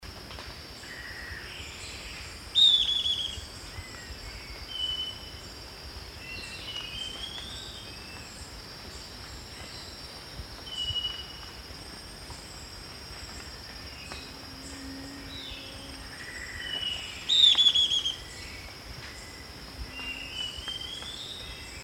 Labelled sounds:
Euler's Flycatcher (Lathrotriccus euleri)
- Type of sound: song
- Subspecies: bolivianus
- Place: Zamora-Chinchipe: 'Cabañas Yankuam' 2 km S Las Orchideas, Nangaritza Valley, Ecuador
- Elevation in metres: 900
- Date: 2007-04-07 07:25